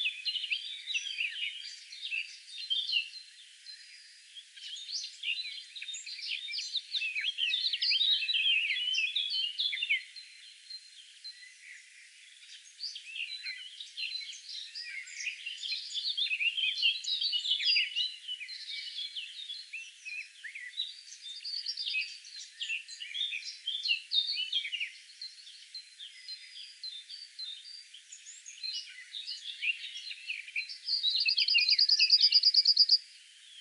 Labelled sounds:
Yellowhammer (Emberiza citrinella)
- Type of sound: song